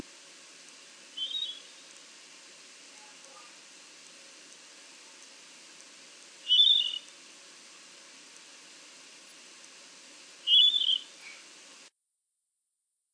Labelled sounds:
Water Rail (Rallus aquaticus)
- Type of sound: nocturnal flight call
- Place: Solsonès (near Solsona), Lleida, Catalunya, Spain
- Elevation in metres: 700
- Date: 2020-04-17 23:30